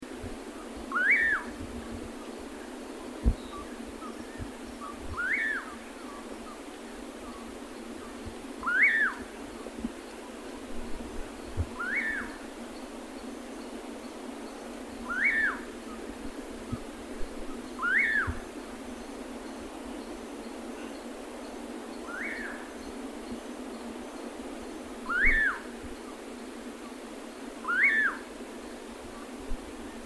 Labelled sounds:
Pauraque (Nyctidromus albicollis)
- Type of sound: song
- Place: Passo de Camaragibe, Alagoas, Brazil
- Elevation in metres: 10
- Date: 2011-06-06 04:30
- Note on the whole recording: FNJV 30336